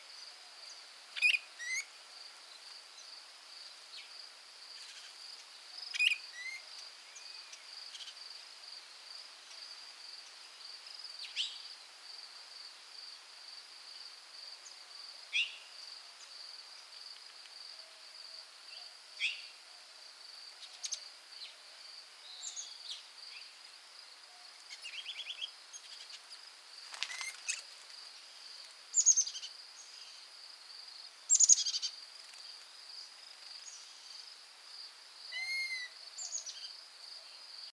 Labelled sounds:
Dusky-capped Flycatcher (Myiarchus tuberculifer)
- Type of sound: call